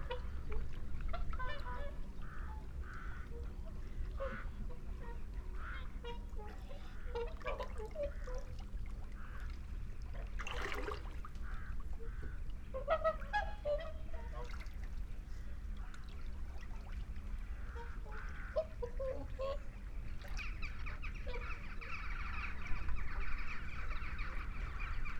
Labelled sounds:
Whooper Swan (Cygnus cygnus)